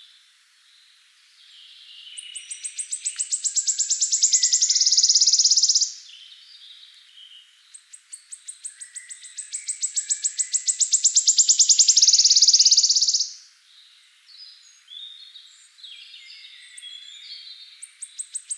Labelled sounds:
Wood Warbler (Phylloscopus sibilatrix)
- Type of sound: song